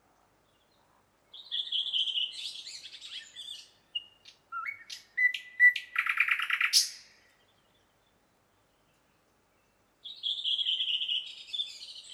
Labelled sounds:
Thrush Nightingale (Luscinia luscinia)
- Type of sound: song